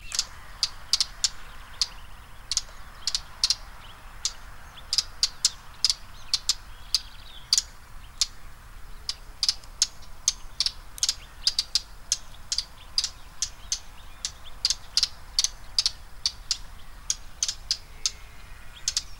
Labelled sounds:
Curve-billed Reedhaunter (Limnornis curvirostris)
- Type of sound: call
- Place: Taim area, Rio Grande do Sul, Brazil
- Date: 2005-08-08 07:30
- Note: ID certainty 100%. (Archiv. tape 381 side B track 44 seq. B)